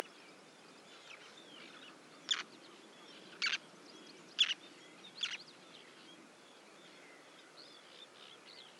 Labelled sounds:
Roseate Tern (Sterna dougallii)
- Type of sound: flight call
- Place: Tacumshane, Wexford, County Wexford, Ireland
- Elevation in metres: 0
- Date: 2022-07-02 07:30